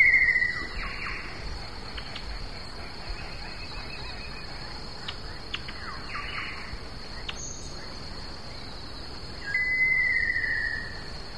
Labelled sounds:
Little Tinamou (Crypturellus soui)
- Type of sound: Song